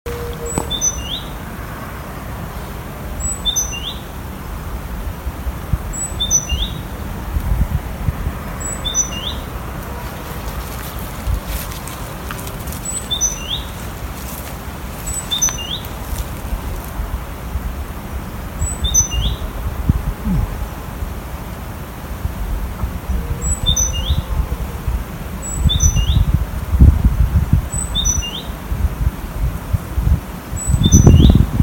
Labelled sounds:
Great Tit (Parus major)
- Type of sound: call
- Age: adult
- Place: Kilvorack Castle, United Kingdom
- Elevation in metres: 90
- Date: 2022-01-17 15:30